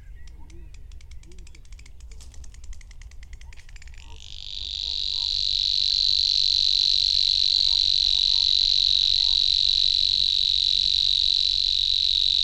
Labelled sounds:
Savi's Warbler (Locustella luscinioides)
- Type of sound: song